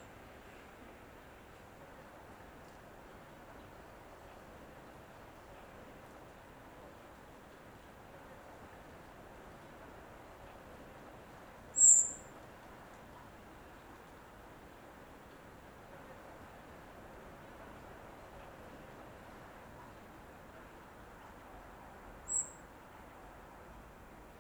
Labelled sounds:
Grey-backed Thrush (Turdus hortulorum)
- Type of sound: call